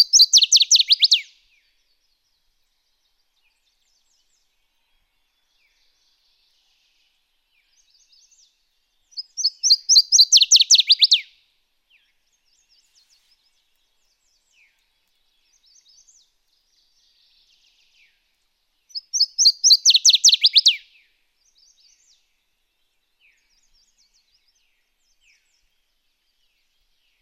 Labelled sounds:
Northern Waterthrush (Parkesia noveboracensis)
- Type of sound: song